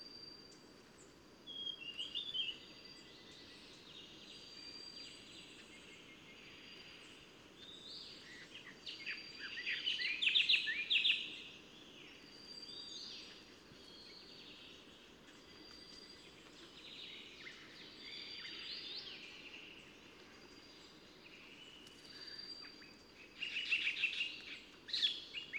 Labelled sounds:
Bronzed Drongo (Dicrurus aeneus)
- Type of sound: song